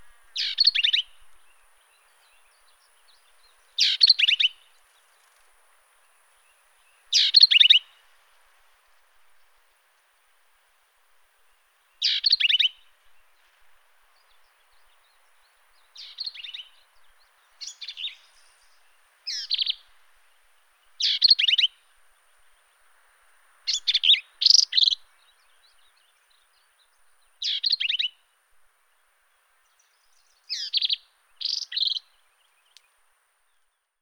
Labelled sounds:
Black-capped Vireo (Vireo atricapilla)